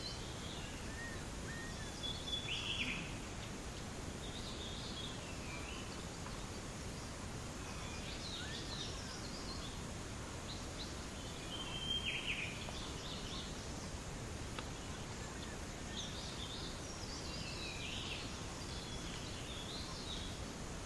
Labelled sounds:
Crested Serpent Eagle (Spilornis cheela)
- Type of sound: song